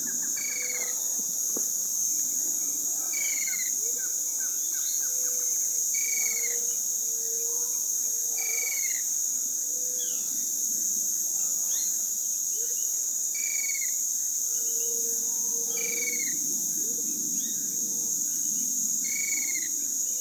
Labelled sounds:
White-bellied Pygmy Tyrant (Myiornis albiventris)
- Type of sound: song
- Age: adult
- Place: Quebrada Upaquihua (Tarapoto) San Martin, Peru
- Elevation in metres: 420
- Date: 2022-11-08 08:30
- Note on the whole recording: Same bird as in XC762462